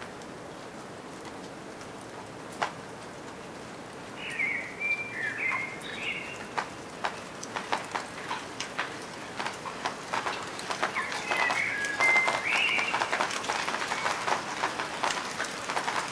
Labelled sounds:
Common Blackbird (Turdus merula)
- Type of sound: song